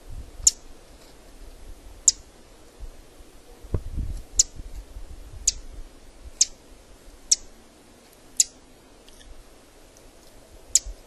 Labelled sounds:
Pacific Wren (Troglodytes pacificus)
- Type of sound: call